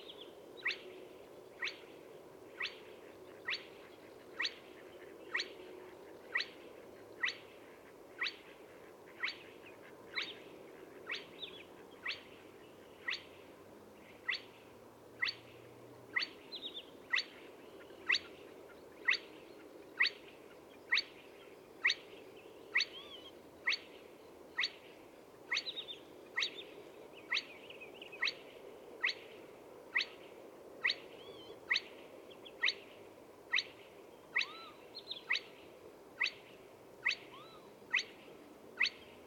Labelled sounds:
Spotted Crake (Porzana porzana)
- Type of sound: song